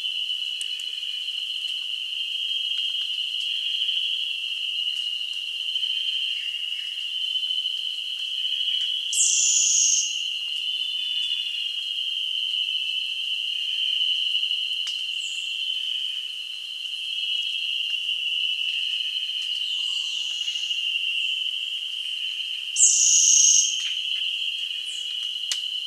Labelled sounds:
Spotted Barbtail (Premnoplex brunnescens)
- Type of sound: song